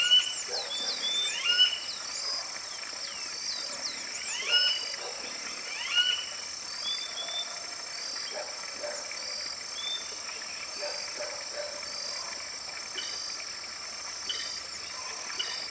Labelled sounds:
Blackish Rail (Pardirallus nigricans)
- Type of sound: song
- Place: São João da Boa Vista, São João da Boa Vista, São Paulo, Brazil
- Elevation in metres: 750
- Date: 2014-11-08 18:00